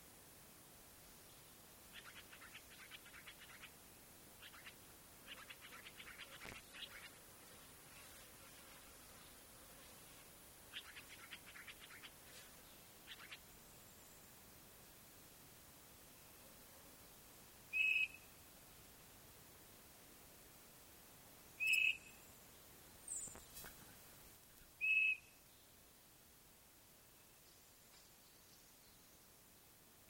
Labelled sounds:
Sumatran Wren-Babbler (Napothera albostriata)